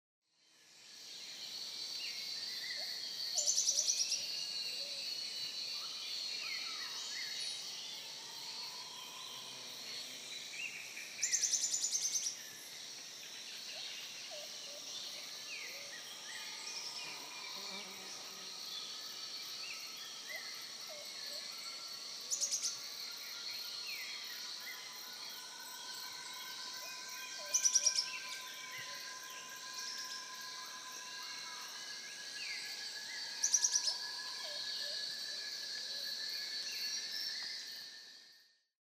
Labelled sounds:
Bay-ringed Tyrannulet (Phylloscartes sylviolus)
- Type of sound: song
- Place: Intervales State Park. Carmo road, Brazil
- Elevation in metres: 900
- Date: 2013-12-27 06:30